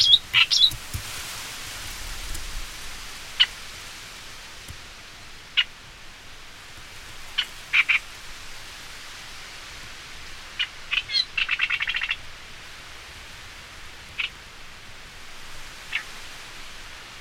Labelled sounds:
Clamorous Reed Warbler (Acrocephalus stentoreus)
- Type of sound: song